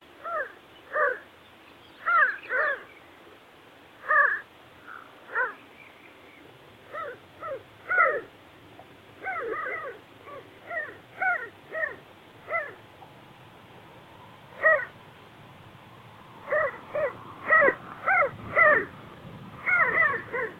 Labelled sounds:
Pin-tailed Sandgrouse (Pterocles alchata)
- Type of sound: flight call
- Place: Tagdilt Track, Boumalne du Dades, Morocco
- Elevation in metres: 1600
- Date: 2012-04-30 06:00